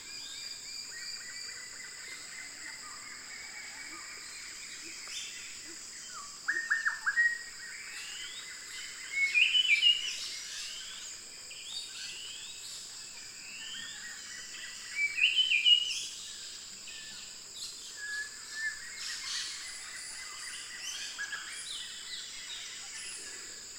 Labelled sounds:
Arafura Shrikethrush (Colluricincla megarhyncha)
- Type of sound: song
- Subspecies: griseata
- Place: Julatten, Mareeba Shire, Queensland, Australia
- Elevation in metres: 1000
- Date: 2000-10-30 06:10
- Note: songs 4